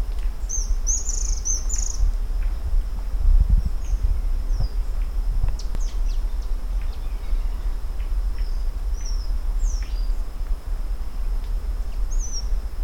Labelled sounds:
Black-capped Tyrannulet (Phyllomyias nigrocapillus)
- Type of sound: song